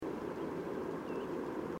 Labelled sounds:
Common Ringed Plover (Charadrius hiaticula)
- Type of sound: flight call
- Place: Kilnsea, East Riding of Yorkshire, England, United Kingdom
- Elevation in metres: 10
- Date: 2017-09-27 06:00
- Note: a chew it call just before the Ringed Plover